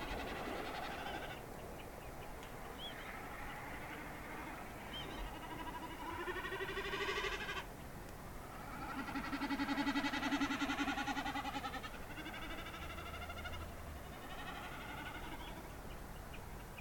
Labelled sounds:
Common Snipe (Gallinago gallinago)